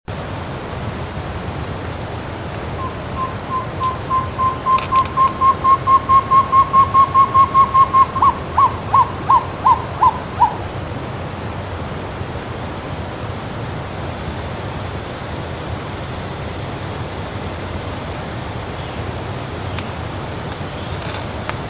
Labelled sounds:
Short-tailed Antthrush (Chamaeza campanisona)
- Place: Vereda La Esmeralda, Alto río Yurayaco, Colombia
- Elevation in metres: 1000
- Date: 2000-01-09